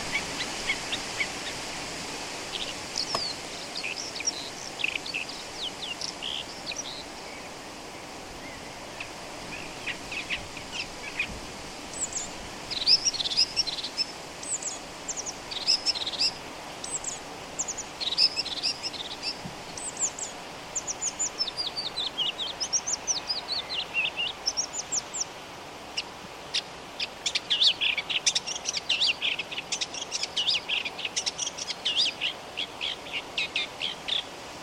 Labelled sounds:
Red-backed Shrike (Lanius collurio)